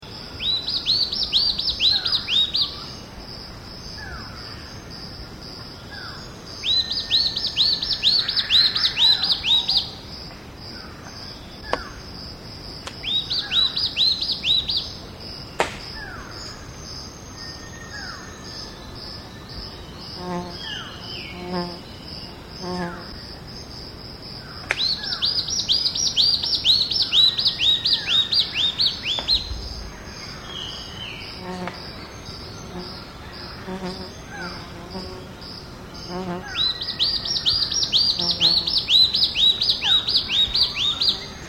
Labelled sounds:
Spot-backed Antbird (Hylophylax naevius)
- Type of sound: song
- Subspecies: inexpectatus
- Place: Chalalan; Madidi NP, La Paz, Bolivia
- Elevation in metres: 350
- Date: 1998-02-17 6:59